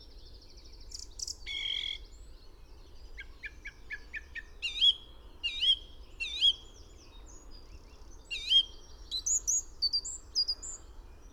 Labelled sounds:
Song Thrush (Turdus philomelos)
- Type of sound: song